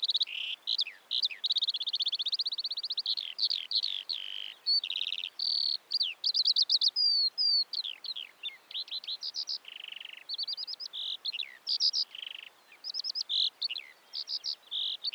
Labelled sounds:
Eurasian Skylark (Alauda arvensis)
- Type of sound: song